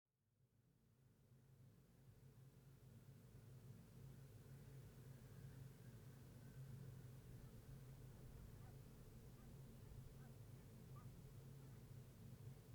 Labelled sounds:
Barnacle Goose (Branta leucopsis)
- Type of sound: nocturnal flight call
- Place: Rùm, Highland Council, Scotland, United Kingdom
- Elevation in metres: 10
- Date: 2022-01-17 19:31